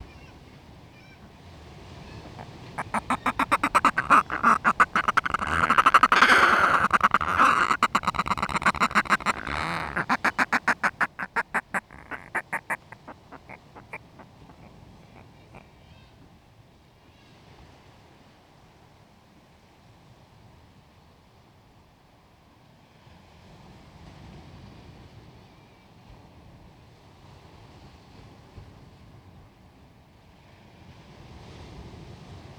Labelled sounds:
Northern Fulmar (Fulmarus glacialis)
- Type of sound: call
- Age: adult
- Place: Northumberland, England, United Kingdom
- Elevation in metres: 10
- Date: 1995-07-02 08:30
- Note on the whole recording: very close, mic by nest, unprocessed, natural intervals; 2 birds present